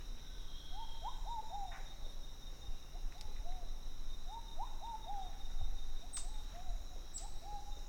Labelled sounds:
Ruddy Pigeon (Patagioenas subvinacea)
- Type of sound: song
- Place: Wild Sumaco Lodge, Cantón Archidona, Napo, Ecuador
- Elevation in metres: 1500
- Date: 2022-07-19 15:00